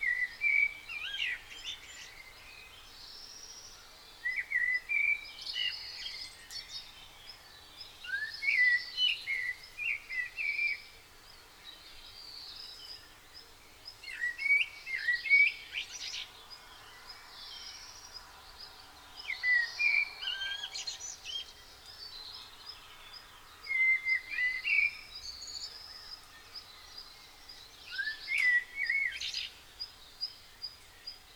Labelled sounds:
Common Blackbird (Turdus merula)